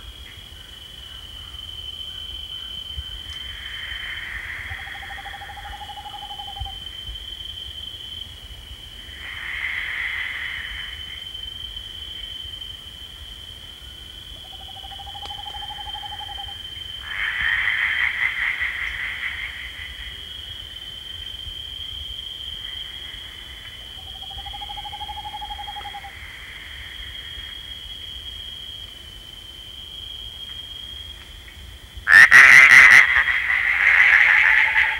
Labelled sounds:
'Santa Marta' Screech-Owl (Megascops sp)
- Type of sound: song